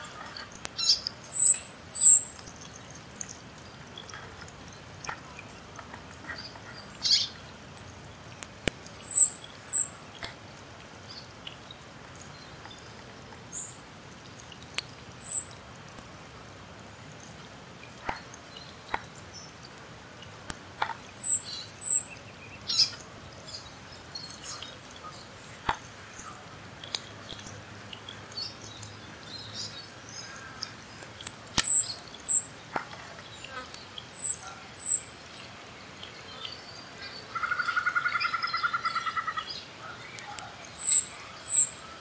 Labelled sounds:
Pectoral Sparrow (Arremon taciturnus)
- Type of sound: song
- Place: Setor Samambaia, mata seca, perto da UFG-Agronomia, Goiânia-Goiás, Brazil
- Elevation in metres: 750
- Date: 2019-08-21 8:48